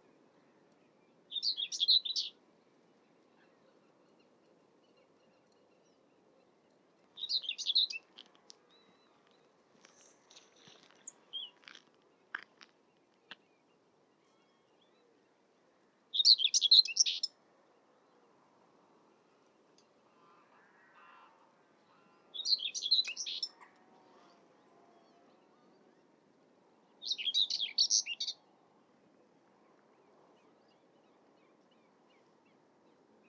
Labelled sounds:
Common Whitethroat (Curruca communis)
- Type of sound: song